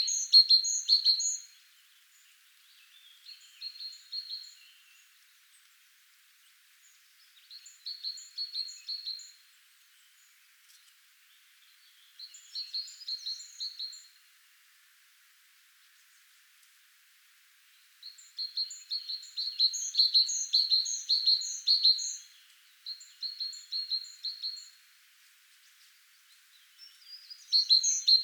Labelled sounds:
Great Tit (Parus major)
- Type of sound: song